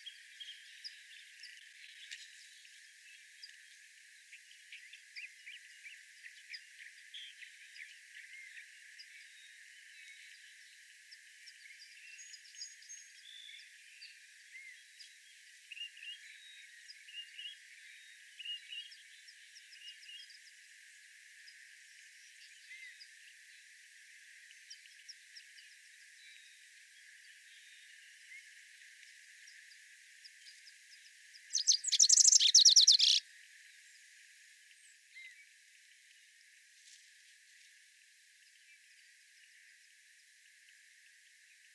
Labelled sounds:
Rufous-crowned Sparrow (Aimophila ruficeps)
- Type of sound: song